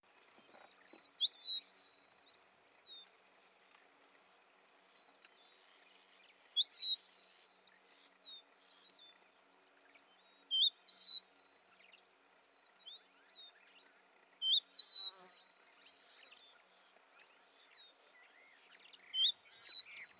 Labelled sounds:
Rufous-naped Lark (Mirafra africana)
- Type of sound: song
- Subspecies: tropicalis
- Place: Maasai Mara, Narok County, Kenya
- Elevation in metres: 1500
- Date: 2021-01-26 10:52